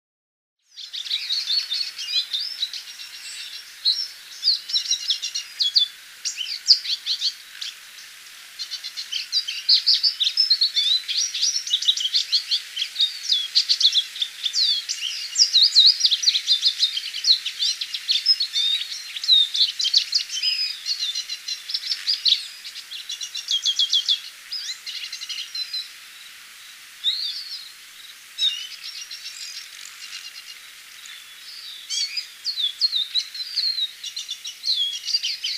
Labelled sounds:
Lesser Goldfinch (Spinus psaltria)
- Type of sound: call, song
- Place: Hollenbeck Canyon Trail, Jamul, San Diego County, California, United States
- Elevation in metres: 240
- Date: 2012-03-21 13:26